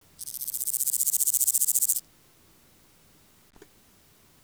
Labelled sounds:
Lesser Mottled Grasshopper (Stenobothrus stigmaticus)
- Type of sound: calling song
- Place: N.P.Veluwezoom, Beekhuizerhei, Netherlands
- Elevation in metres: 85
- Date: 1992-09-09